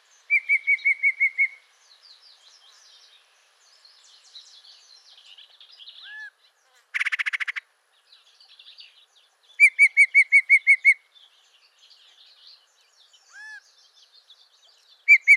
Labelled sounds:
Yellow-breasted Chat (Icteria virens)
- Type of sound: song